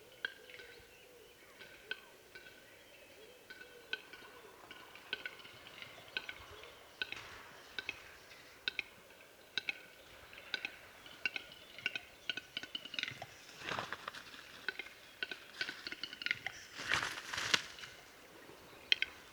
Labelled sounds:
Western Capercaillie (Tetrao urogallus)
- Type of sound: song